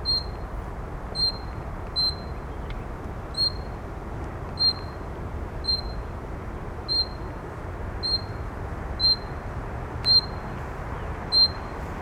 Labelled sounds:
Thrush Nightingale (Luscinia luscinia)
- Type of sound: alarm call